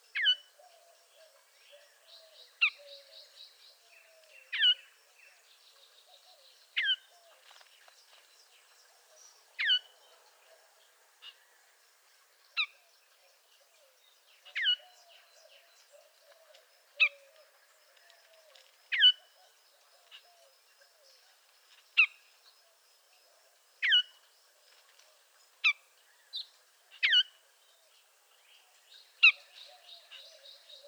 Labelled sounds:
Bullock's Oriole (Icterus bullockii)
- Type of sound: call